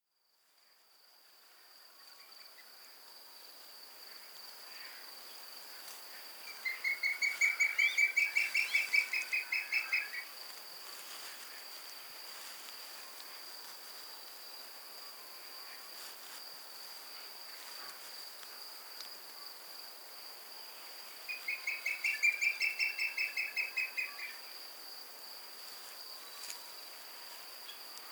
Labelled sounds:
Senegal Thick-knee (Burhinus senegalensis)
- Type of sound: song
- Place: Caio, Cacheu, Guinea-Bissau
- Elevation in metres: 0
- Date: 2020-01-17 06:53